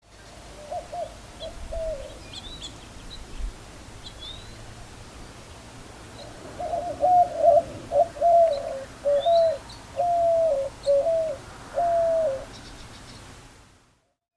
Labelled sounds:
White-winged Dove (Zenaida asiatica)
- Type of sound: Song
- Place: Neals Lodges, Concan, TX, United States